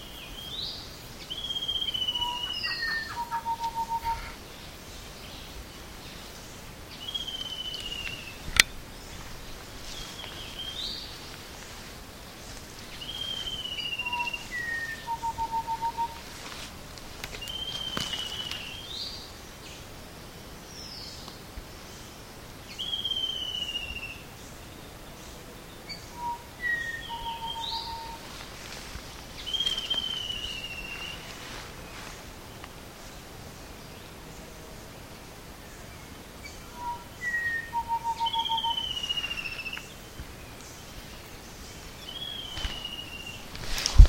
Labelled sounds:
Trilling Gnatwren (Ramphocaenus melanurus)
- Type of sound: song